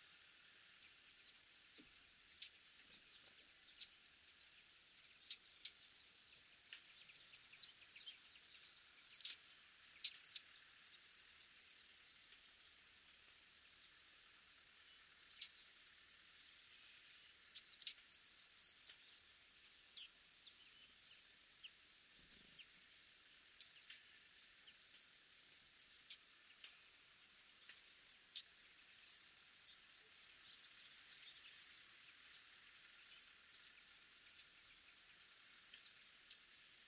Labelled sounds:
Great Tit (Parus major)